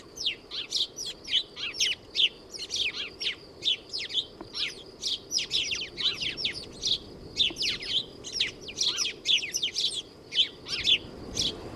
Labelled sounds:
House Sparrow (Passer domesticus)
- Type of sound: call
- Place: Carolles, Manche, Normandie, France
- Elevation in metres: 60
- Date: 2021-05-15 12:00